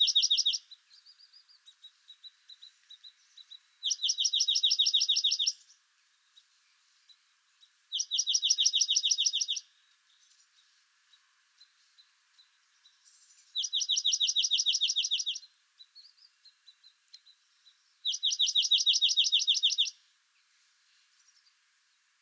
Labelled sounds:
Dark-eyed Junco (Junco hyemalis)
- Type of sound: song